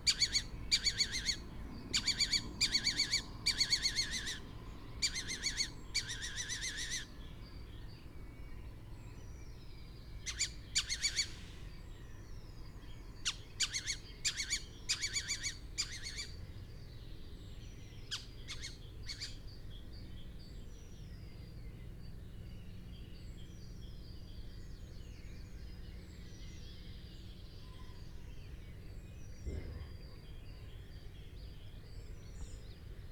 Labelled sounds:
Little Owl (Athene noctua)
- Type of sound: call